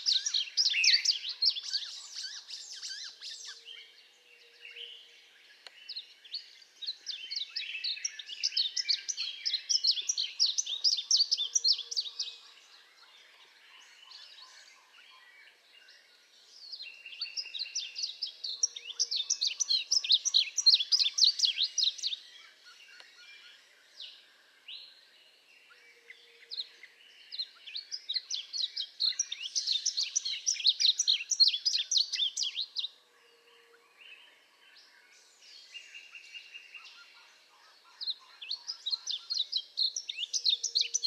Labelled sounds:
Varied Bunting (Passerina versicolor)
- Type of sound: song